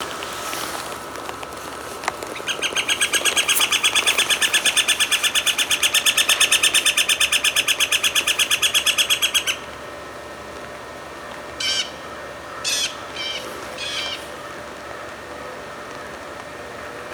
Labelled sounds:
Northern Flicker (Colaptes auratus)
- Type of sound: song
- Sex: male
- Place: Fort Collins, Larimer County, Colorado, United States
- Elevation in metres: 1600
- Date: 2018-02-23 09:00
- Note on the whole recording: Green space with cottonwoods along irrigation ditch in residential area